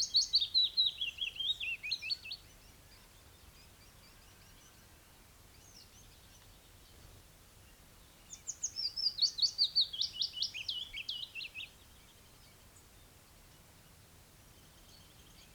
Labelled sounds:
Willow Warbler (Phylloscopus trochilus)
- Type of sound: song